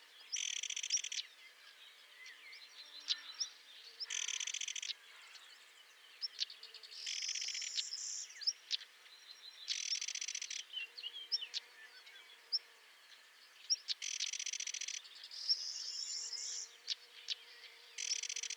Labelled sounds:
Spectacled Warbler (Curruca conspicillata)